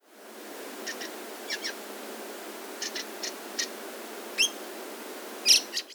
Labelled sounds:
Fieldfare (Turdus pilaris)
- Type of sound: flight call
- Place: Tychy Hetmańska (near Tychy), Tychy, śląskie, Poland
- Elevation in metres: 260
- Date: 2019-05-06 03:33
- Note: Probably stationary bird. Nocturnal recording in the city, high pass filter 330 Hz, ZOOM H1